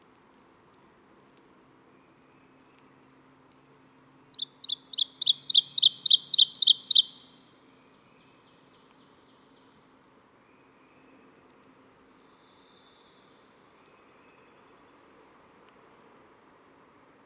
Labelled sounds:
Ovenbird (Seiurus aurocapilla)
- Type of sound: song
- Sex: male
- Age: adult
- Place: Cow Path Lane, Hollis, Hillsborough County, New Hampshire, United States
- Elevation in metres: 90
- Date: 2021-05-06 06:00